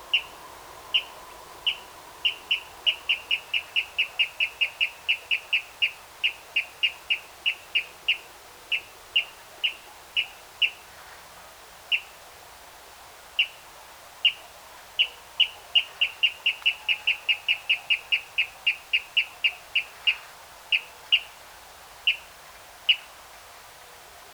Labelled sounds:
Water Rail (Rallus aquaticus)
- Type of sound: song